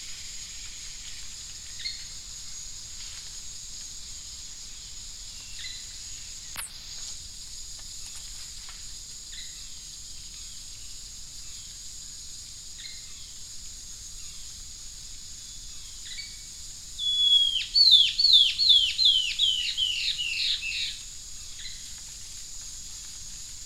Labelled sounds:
Bare-eyed Antbird (Rhegmatorhina gymnops)
- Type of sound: song